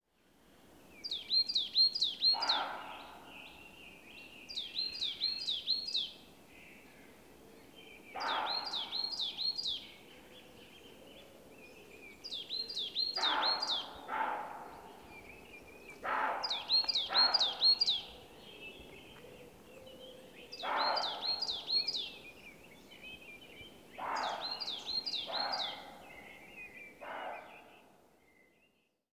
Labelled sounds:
Coal Tit (Periparus ater)
- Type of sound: song
- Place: Nenzing, Bludenz District, Vorarlberg, Austria
- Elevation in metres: 750
- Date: 2022-03-20 07:00